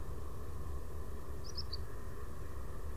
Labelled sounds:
Meadow Pipit (Anthus pratensis)
- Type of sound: flight call, nocturnal flight call
- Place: Great Britain (near Hunmanby), North Yorkshire, England, United Kingdom
- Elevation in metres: 60
- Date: 2020-10-29 05:45